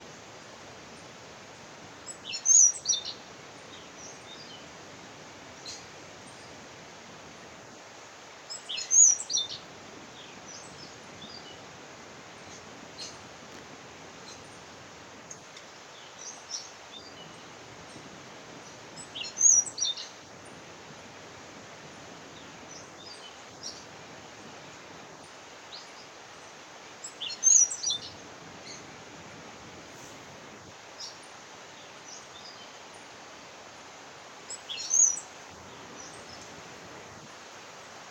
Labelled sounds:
Orange-billed Nightingale-Thrush (Catharus aurantiirostris)
- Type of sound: call
- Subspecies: aurantiirostris
- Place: Orosi, Cartago, Costa Rica
- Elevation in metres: 1300
- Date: 2017-08-15 08:30